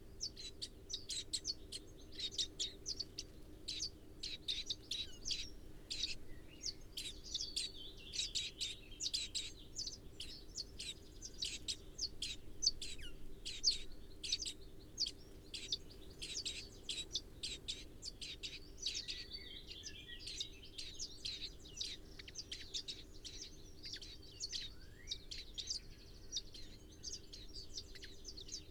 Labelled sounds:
Common Linnet (Linaria cannabina)
- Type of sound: call